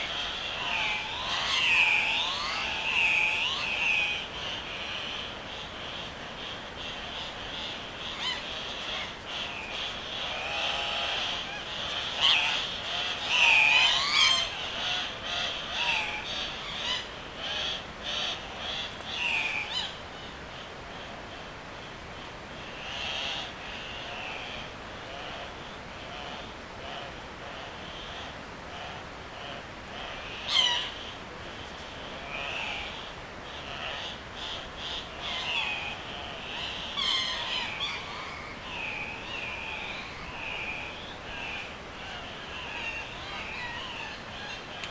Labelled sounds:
Andean Cock-of-the-rock (Rupicola peruvianus)
- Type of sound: call